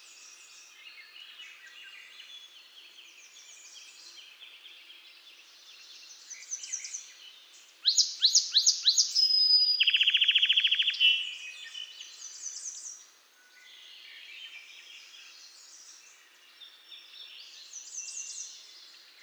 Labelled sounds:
Song Sparrow (Melospiza melodia)
- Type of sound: song